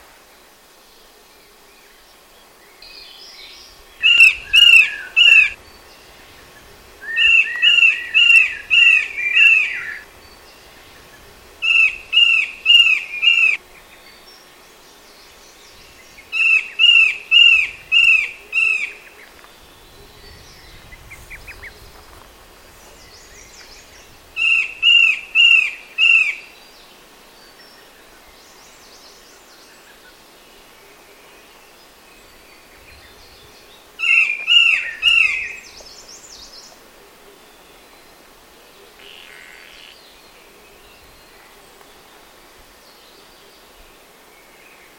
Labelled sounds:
Barred Laughingthrush (Ianthocincla lunulata)